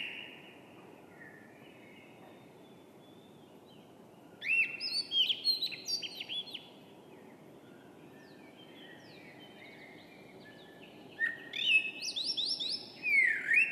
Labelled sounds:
Chinese Blackbird (Turdus mandarinus)